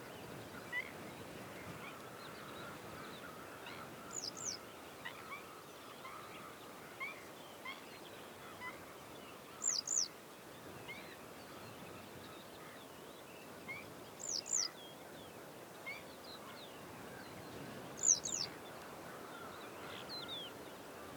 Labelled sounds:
Western Yellow Wagtail (Motacilla flava)
- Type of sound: song